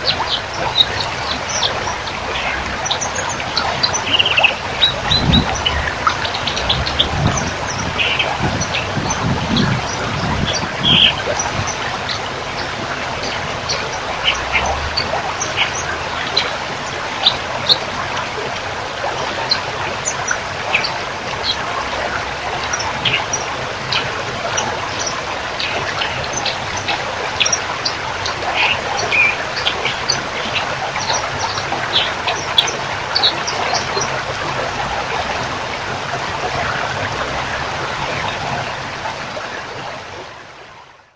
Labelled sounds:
White-throated Dipper (Cinclus cinclus)
- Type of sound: song